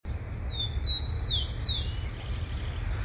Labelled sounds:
Rufous-collared Sparrow (Zonotrichia capensis)
- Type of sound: song
- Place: Near Eclusa, Capão do Leão, Rio Grande do Sul, Brazil
- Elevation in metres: 10
- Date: 2019-10-10 09:30